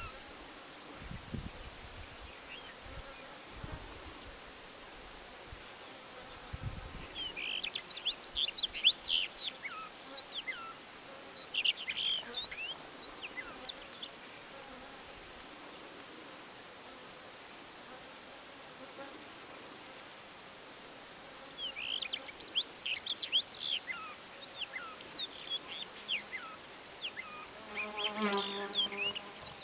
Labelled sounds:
Common Rock Thrush (Monticola saxatilis)
- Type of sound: song